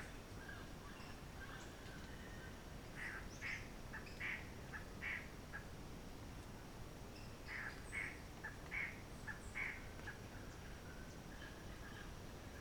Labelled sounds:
Grey Antbird (Cercomacra cinerascens)
- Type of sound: song